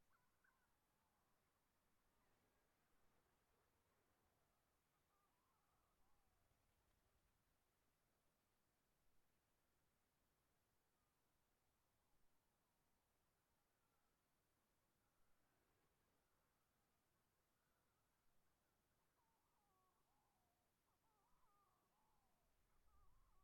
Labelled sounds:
Manx Shearwater (Puffinus puffinus)